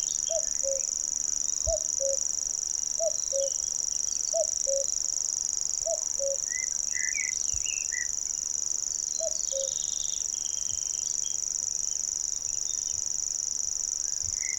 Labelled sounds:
Common Grasshopper Warbler (Locustella naevia)
- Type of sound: song